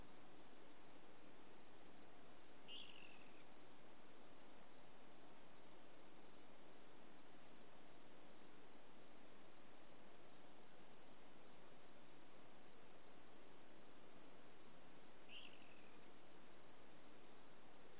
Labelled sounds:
Water Rail (Rallus aquaticus)
- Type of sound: nocturnal flight call
- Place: Ambazac, Haute-Vienne, Nouvelle-Aquitaine, France
- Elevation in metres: 400
- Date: 2020-05-20 23:30